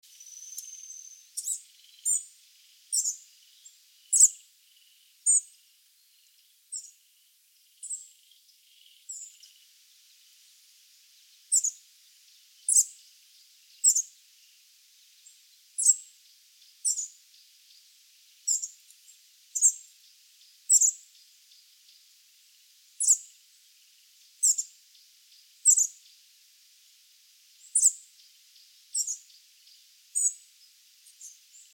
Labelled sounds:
African Dusky Flycatcher (Muscicapa adusta)
- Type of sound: song
- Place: Woodbush Forest Reserve, Mopani, Limpopo, South Africa
- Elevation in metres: 1400
- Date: 2019-01-05 06:37